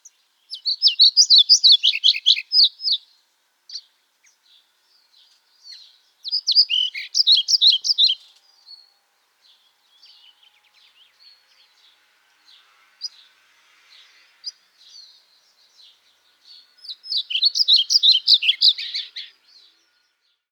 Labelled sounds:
European Pied Flycatcher (Ficedula hypoleuca)
- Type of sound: song